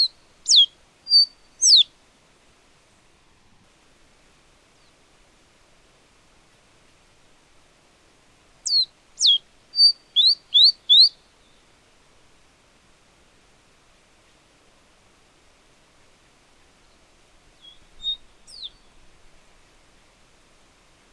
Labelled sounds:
White-rimmed Brushfinch (Atlapetes leucopis)
- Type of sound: song